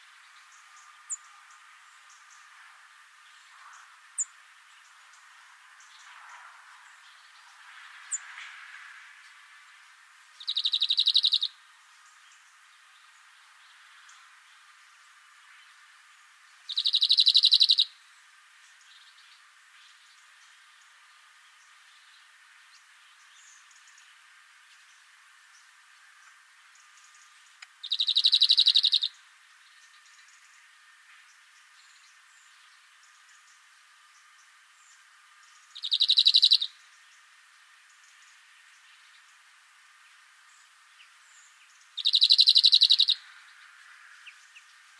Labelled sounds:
Cirl Bunting (Emberiza cirlus)
- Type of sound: call, song
- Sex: male
- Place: Théville, Manche, Normandie, France
- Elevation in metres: 70
- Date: 2018-11-26 17:00